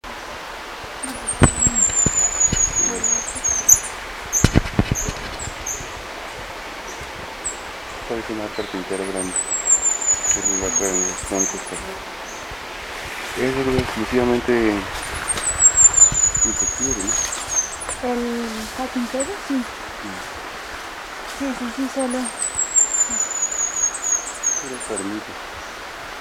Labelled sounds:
Golden-eyed Flowerpiercer (Diglossa glauca)
- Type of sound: song
- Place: Reserva Natural La Riviera, Palestina, Huila, Colombia
- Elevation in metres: 2100
- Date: 2015-12-25 10:00